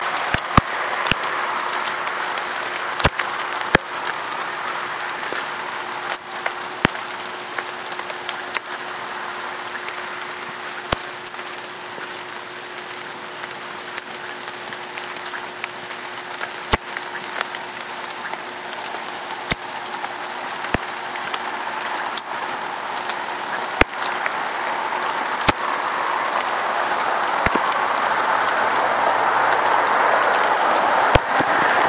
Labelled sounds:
Northern Waterthrush (Parkesia noveboracensis)
- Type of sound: call
- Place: Selwyn (near Peterborough), Peterborough County, Ontario, Canada
- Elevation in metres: 280
- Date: 2016-08-13 17:00
- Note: Calling from old railbed through swamp. Very tame